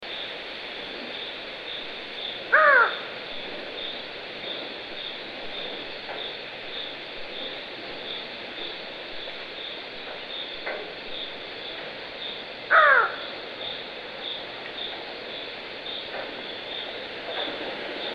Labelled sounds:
Giant Scops Owl (Otus gurneyi)
- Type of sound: call
- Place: Mount Kitanglad, Mindanao, Philippines
- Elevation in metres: 2500
- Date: 2001-02-12 04:52
- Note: Originally believed to be a frogmouth